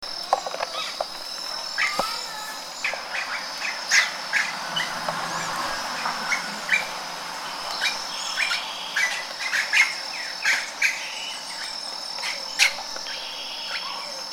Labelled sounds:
Russet-backed Oropendola (Psarocolius angustifrons)
- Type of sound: call
- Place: Manoel Urbano, State of Acre, Brazil
- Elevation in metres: 240
- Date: 2017-06-28 07:00
- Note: FCF02184 - Fonoteca Casa da Floresta